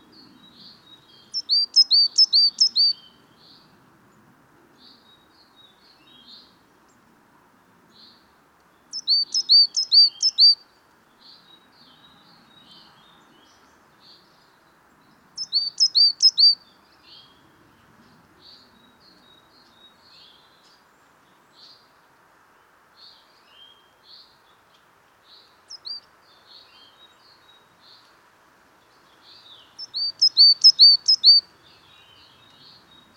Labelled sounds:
Coal Tit (Periparus ater)
- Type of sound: song